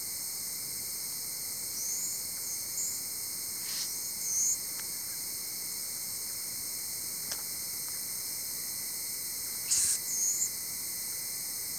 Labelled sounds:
Satin Berrypecker (Melanocharis citreola)
- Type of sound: call
- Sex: male
- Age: adult
- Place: Buruway, Kaimana Regency, West Papua, Indonesia
- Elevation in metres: 1200
- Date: 2017-11-08 12:00
- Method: in the hand